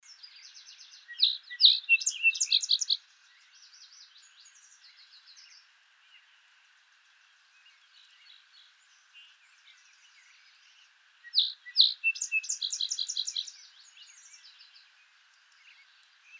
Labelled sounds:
Song Sparrow (Melospiza melodia)
- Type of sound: song
- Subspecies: montana
- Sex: male
- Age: adult
- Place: Kingston Canyon, Toiyabe Range, Nevada, United States
- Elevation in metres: 2100
- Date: 2018-06-07 04:54
- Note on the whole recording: singing from down inside riparian shrubbery; a couple of long hiatuses; interesting variety of song types; individual no 1 recorded on this date